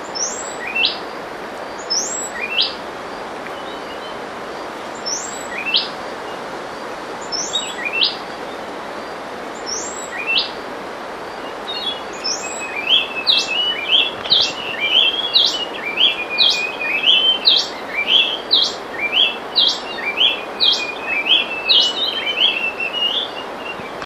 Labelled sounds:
Grey-breasted Wood Wren (Henicorhina leucophrys)
- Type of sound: song